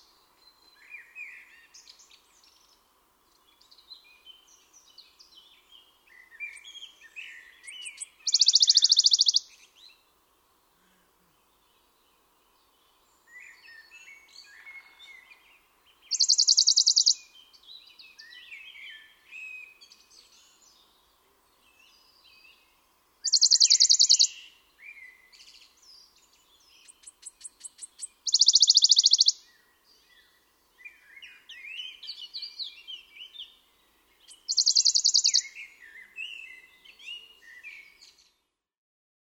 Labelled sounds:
Western Bonelli's Warbler (Phylloscopus bonelli)